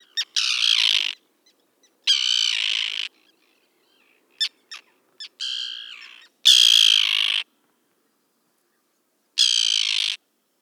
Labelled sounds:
Common Tern (Sterna hirundo)
- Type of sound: alarm call, flight call
- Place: Big Waters, Tyne & Wear, United Kingdom
- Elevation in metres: 60
- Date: 1990-07-29 05:00